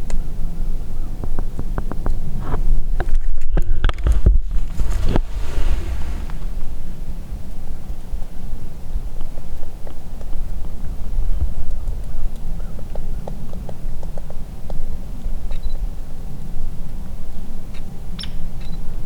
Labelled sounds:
Hairy Woodpecker (Leuconotopicus villosus)
- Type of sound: call